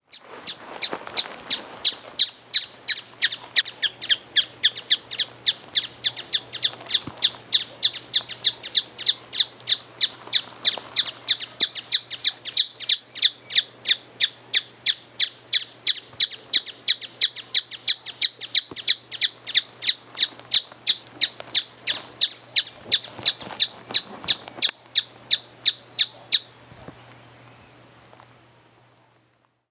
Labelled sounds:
Rock Tapaculo (Scytalopus petrophilus)
- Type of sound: song
- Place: Serra da Piedade, Minas Gerais, Brazil
- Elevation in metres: 1700
- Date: 2015-07-14 10:00
- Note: ID 100% certain; no filter; montane forest. 2 individuals in duet, moving around the dense bushes, 4m away. They remained singing for about 2min. Recorded with Panasonic RR-US511